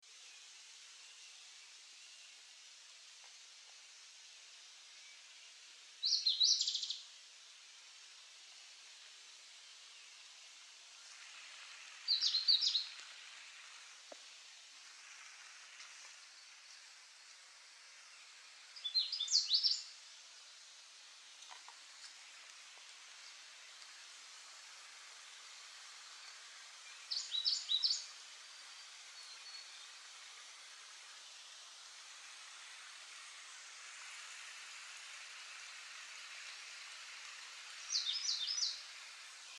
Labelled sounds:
Martens's Warbler (Phylloscopus omeiensis)
- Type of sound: song
- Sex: male
- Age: adult
- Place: Hubei Province Shen Nongjia NR, China
- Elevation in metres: 1500
- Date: 2021-05-14 11:30